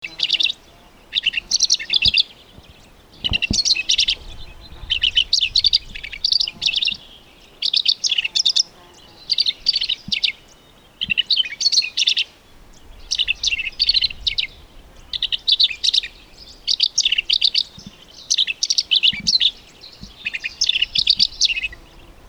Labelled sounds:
Melodious Lark (Mirafra cheniana)
- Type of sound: imitation, song
- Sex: male
- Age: adult
- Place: Grootvlei grasslands, Dewetsdorp rd, Bloemfontein, Free State, South Africa
- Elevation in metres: 1400
- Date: 2021-01-20 11:30
- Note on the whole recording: Calling from low fence, imitating other spp